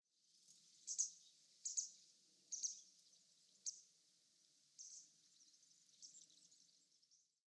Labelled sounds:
Grey Wagtail (Motacilla cinerea)
- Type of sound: flight call
- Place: Priorat (near Ulldemolins), Tarragona, Catalonia, Spain
- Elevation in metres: 550
- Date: 2022-01-06 14:00